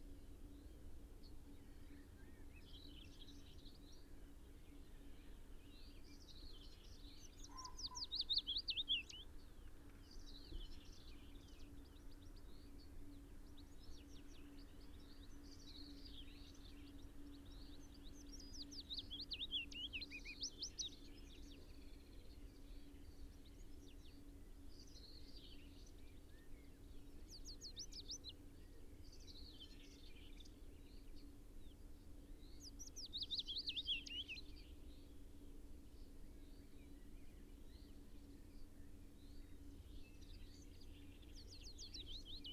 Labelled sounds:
Willow Warbler (Phylloscopus trochilus)
- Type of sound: song